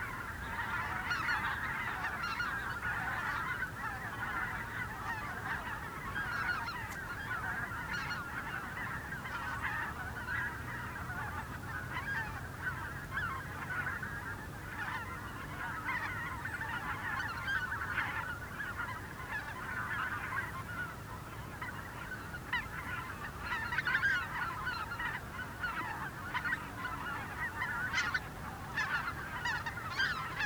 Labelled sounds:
Greater White-fronted Goose (Anser albifrons)
- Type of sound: flight call